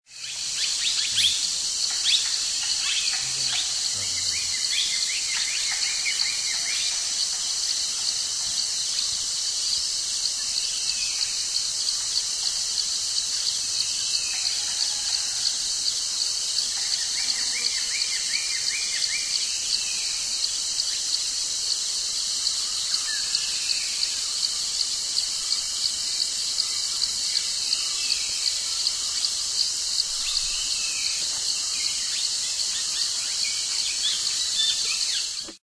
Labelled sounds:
Plum-headed Parakeet (Psittacula cyanocephala)
- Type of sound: call
- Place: Punchavayal - Begur - Wayanad, Kerala, India
- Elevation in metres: 750
- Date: 2015-04-11 08:00